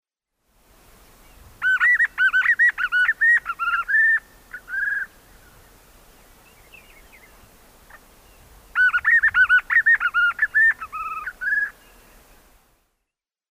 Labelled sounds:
White-eared Puffbird (Nystalus chacuru)
- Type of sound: Song
- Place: Miguel Calmon, Bahia., Brazil
- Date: 2007-08-27 9:34